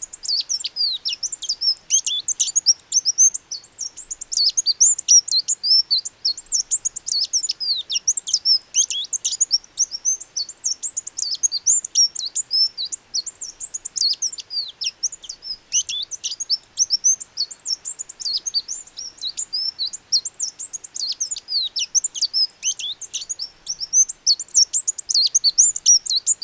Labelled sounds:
Rufous-browed Hemispingus (Poospiza rufosuperciliaris)
- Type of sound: song